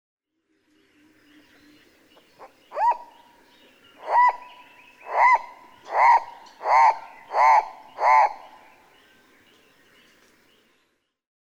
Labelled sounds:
Schalow's Turaco (Tauraco schalowi)
- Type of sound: song
- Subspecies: schalowi
- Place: Nyachisala Forest, Kakoma, Mwinilunga, Northwestern Province, Zambia
- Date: 2019-09-19 06:30